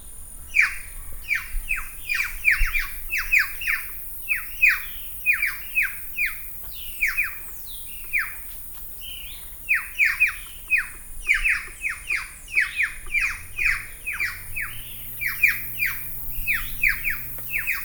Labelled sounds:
Black-chested Jay (Cyanocorax affinis)
- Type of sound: song